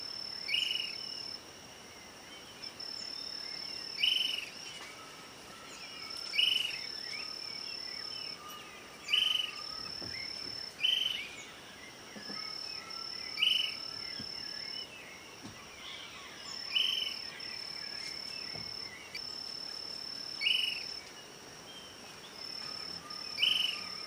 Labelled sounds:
Short-crested Flycatcher (Myiarchus ferox)
- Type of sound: call
- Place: Fazenda São Miguel, Itajá, Goiás, Brazil
- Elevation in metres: 550
- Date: 2023-10-21 6:24